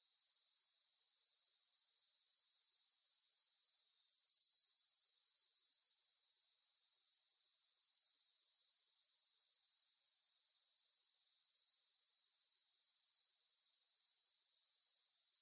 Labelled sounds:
Common Firecrest (Regulus ignicapilla)
- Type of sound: call